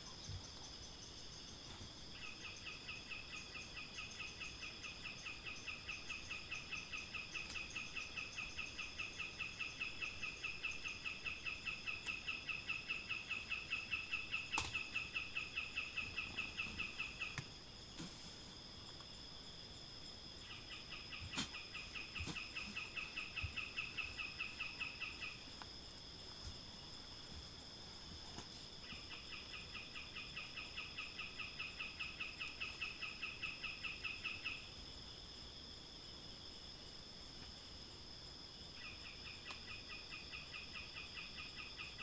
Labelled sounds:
Magdalena Tapaculo (Scytalopus rodriguezi)
- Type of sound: song